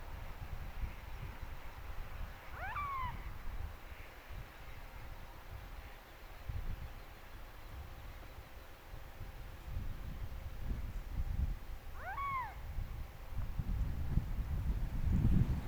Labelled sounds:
Mute Swan (Cygnus olor)
- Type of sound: call
- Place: Gmina Poniec (near Rokosowo), gostyński, wielkopolskie, Poland
- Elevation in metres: 90
- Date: 2020-01-04 10:50
- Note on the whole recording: Comments: None. Recording modifications: No edits. Recorded using Olympus LS-P1. Habitat (inc. vegetation and level): Water reservoir of a sewage treatment plant. Behaviour: Bird swimming in the middle of the reservoir. Sex (with ID cues): None. Weather and other conditions: Cloudy morning Comments on other birds: None